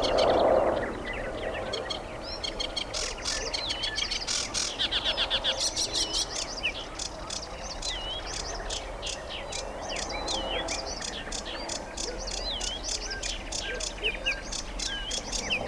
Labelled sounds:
Sedge Warbler (Acrocephalus schoenobaenus)
- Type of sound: song